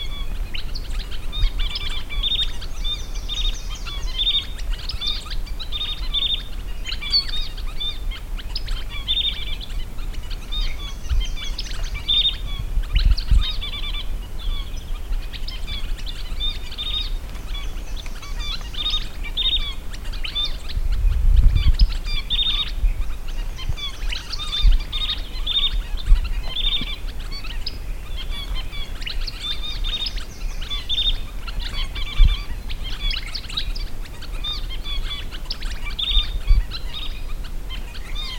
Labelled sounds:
Chestnut-breasted Chlorophonia (Chlorophonia pyrrhophrys)
- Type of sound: song?